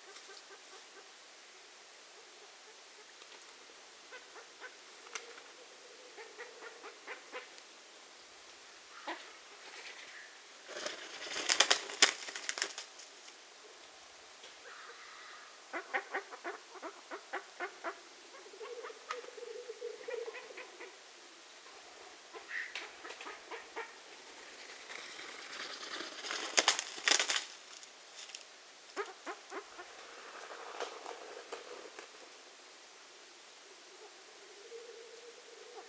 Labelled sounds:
Black Grouse (Lyrurus tetrix)